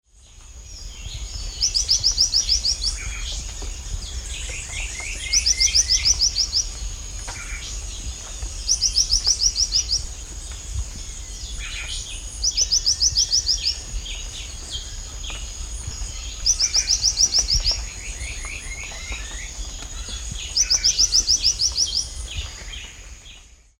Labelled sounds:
White-browed Gnatcatcher (Polioptila bilineata)
- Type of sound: song
- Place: Esmeraldas: San Miguel, Río Cayapas, Ecuador
- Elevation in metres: 70